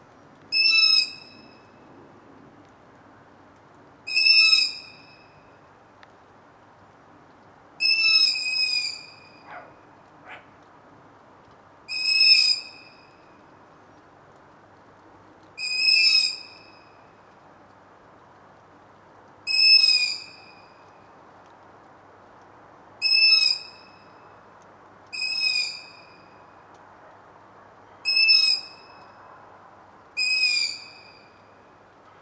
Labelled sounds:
Long-eared Owl (Asio otus)
- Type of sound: alarm call, begging call, flight call
- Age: adult, juvenile
- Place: Obernai, Bas-Rhin, Grand Est, France
- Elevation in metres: 170
- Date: 2021-05-23 22:00